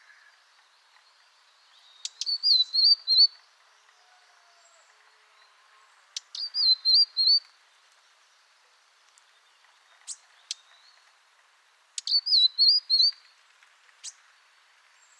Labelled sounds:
Verditer Flycatcher (Eumyias thalassinus)